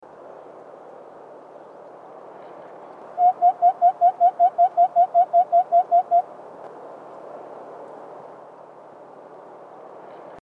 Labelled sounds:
Red-fronted Barbet (Tricholaema diademata)
- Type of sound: song
- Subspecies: massaica
- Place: Ndutu Safari Lodge, Ngorongoro, Arusha Region, Tanzania
- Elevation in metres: 1600
- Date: 2017-11-03 13:19